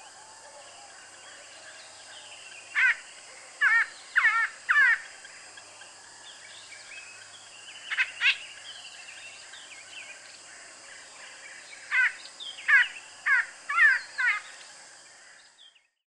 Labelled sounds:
Yellow-bellied Greenbul (Chlorocichla flaviventris)
- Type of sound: call